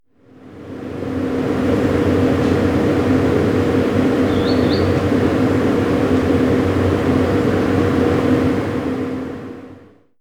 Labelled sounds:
Green Sandpiper (Tringa ochropus)
- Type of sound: flight call, nocturnal flight call
- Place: Castelnau-le-Lez, Hérault, Occitanie, France
- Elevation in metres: 40
- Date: 2020-04-06 23:50